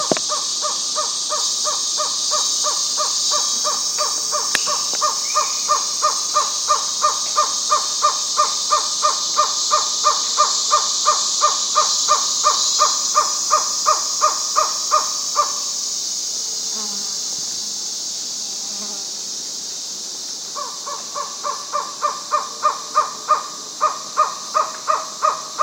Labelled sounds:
Slaty-tailed Trogon (Trogon massena)
- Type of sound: song
- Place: Plantation Trail, Panama
- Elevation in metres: 170
- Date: 2012-08-27 10:30